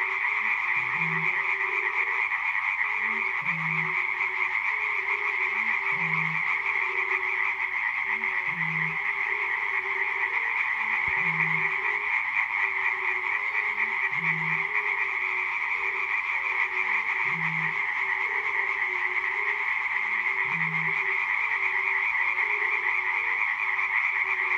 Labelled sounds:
Eurasian Bittern (Botaurus stellaris)
- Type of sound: song